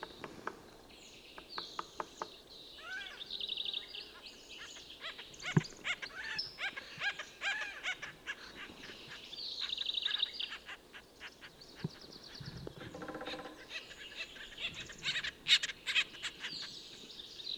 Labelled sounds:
Acorn Woodpecker (Melanerpes formicivorus)